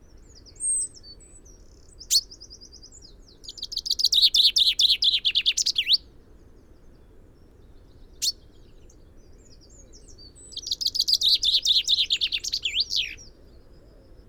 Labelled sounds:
Common Chaffinch (Fringilla coelebs)
- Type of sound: song